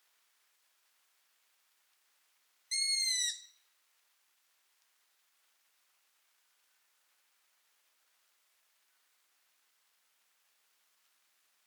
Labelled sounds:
Long-eared Owl (Asio otus)
- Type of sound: begging call